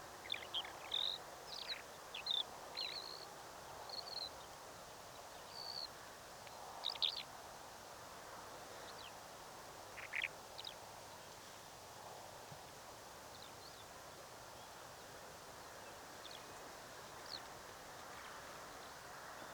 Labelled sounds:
Calandra Lark (Melanocorypha calandra)